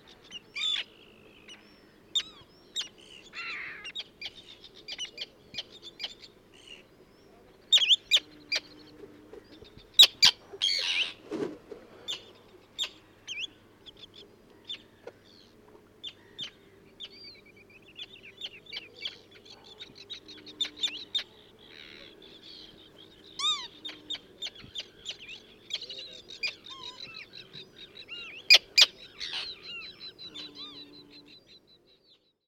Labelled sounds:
Spotted Redshank (Tringa erythropus)